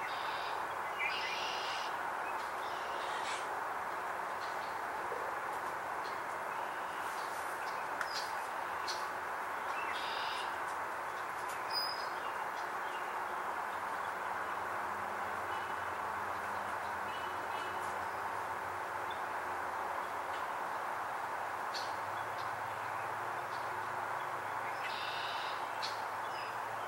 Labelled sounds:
Red-winged Blackbird (Agelaius phoeniceus)